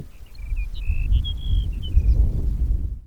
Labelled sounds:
Sagebrush Sparrow (Artemisiospiza nevadensis)
- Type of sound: song
- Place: BLM Rd 5005, Conejos County, Colorado, United States
- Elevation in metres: 2300
- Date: 2016-06-12 13:39
- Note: Very windy. Bird was flying and singing from greesewood plants in a dry gully. There were several birds in the area but could only get this one song in the wind